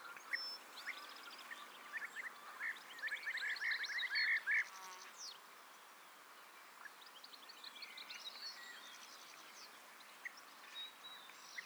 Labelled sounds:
European Bee-eater (Merops apiaster)